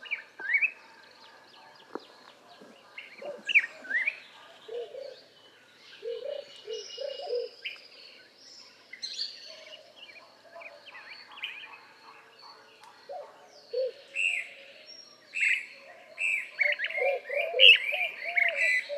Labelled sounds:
Russet-crowned Motmot (Momotus mexicanus)
- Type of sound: call